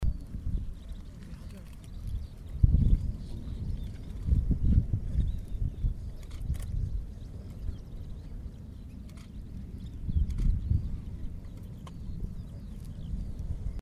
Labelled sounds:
Snow Bunting (Plectrophenax nivalis)
- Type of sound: call
- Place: North Norfolk District (near Salthouse), Norfolk, England, United Kingdom
- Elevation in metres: 0
- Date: 2010-03-01 10:00